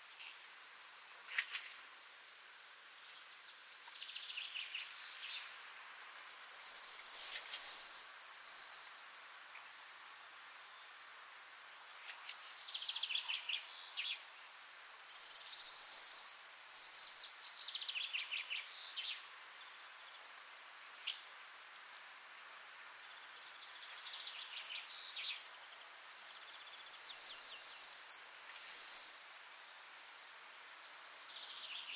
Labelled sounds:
Yellowhammer (Emberiza citrinella)
- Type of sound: song